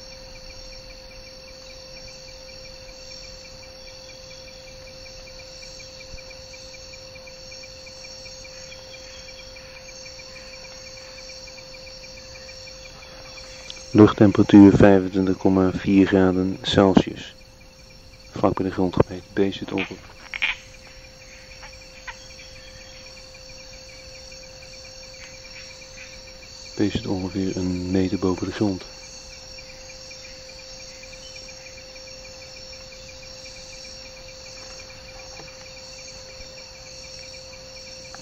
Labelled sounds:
Osteocephalus oophagus